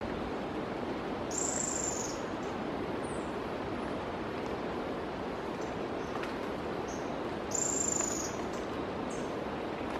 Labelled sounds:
Spotted Barbtail (Premnoplex brunnescens)
- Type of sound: song
- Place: V/ Patoyaco San Francisco, Putumayo, Colombia
- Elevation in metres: 1800
- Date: 2015-11-24 08:30